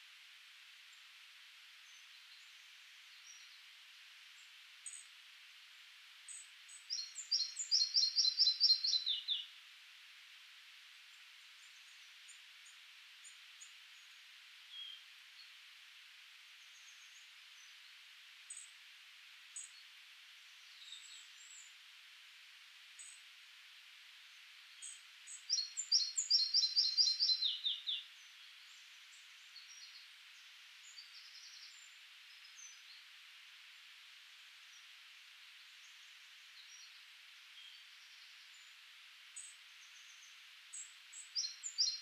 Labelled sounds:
Red-breasted Flycatcher (Ficedula parva)
- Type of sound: song